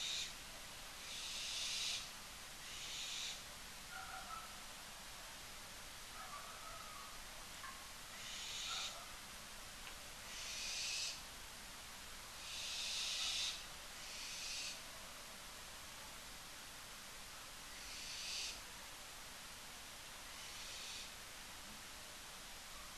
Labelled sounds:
Western Barn Owl (Tyto alba)
- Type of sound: begging call